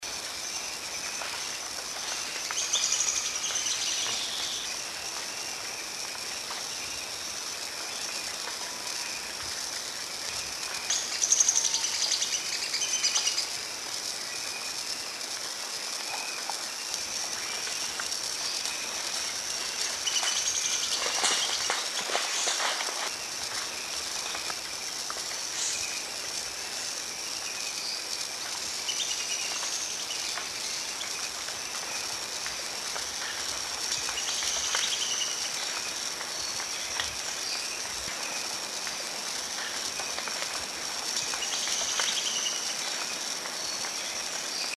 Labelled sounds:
Alagoas Tyrannulet (Phylloscartes ceciliae)
- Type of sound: call, song
- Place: Estação Ecológica de Murici, Murici, Alagoas, Brazil
- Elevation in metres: 580
- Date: 2007-04-20 6:20
- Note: DCB 578-5